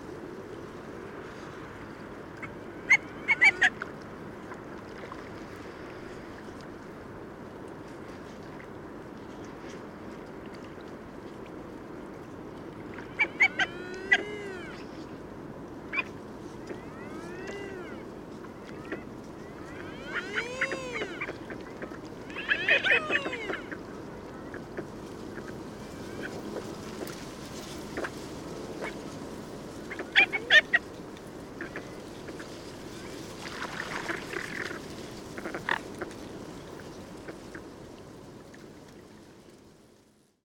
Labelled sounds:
Common Pochard (Aythya ferina)